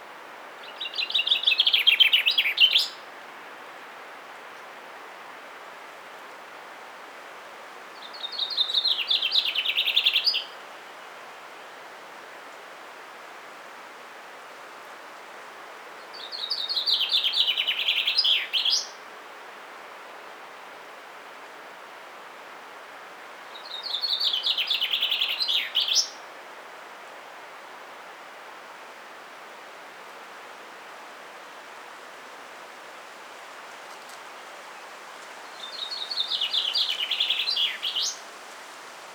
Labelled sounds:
Common Chaffinch (Fringilla coelebs)
- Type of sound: song